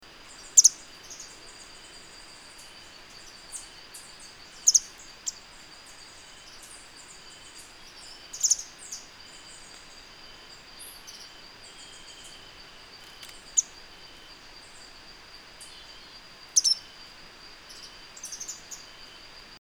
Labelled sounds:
Handsome Flycatcher (Nephelomyias pulcher)
- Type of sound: call
- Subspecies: pulcher
- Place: RNA Las Tangaras, Choco, Colombia
- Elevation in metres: 1800
- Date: 2011-06-24 07:50
- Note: natural vocalization; from one of a pair in a large mixed flock